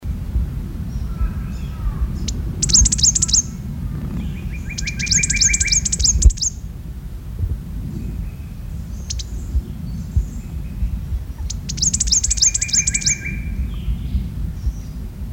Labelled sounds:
Buff-rumped Thornbill (Acanthiza reguloides)
- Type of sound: call, song
- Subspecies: squamata
- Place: Coominglah Forest, North Burnett Regional, Queensland, Australia
- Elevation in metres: 500
- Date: 1998-04-22 09:00